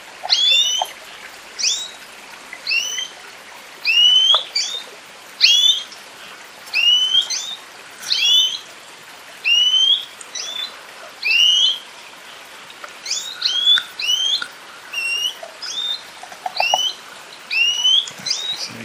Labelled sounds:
Ochre-cheeked Spinetail (Synallaxis scutata)
- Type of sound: song
- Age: adult
- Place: Alto Paraíso de Goiás, Alto Paraíso de Goiás, Goiás, Brazil
- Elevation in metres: 1200
- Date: 2021-06-22 10:34